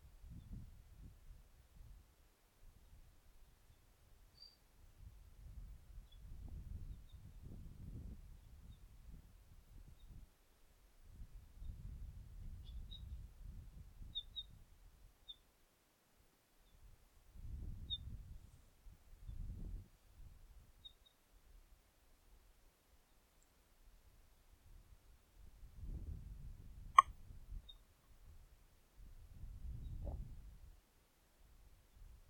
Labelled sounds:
Syrian Serin (Serinus syriacus)
- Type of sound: flight call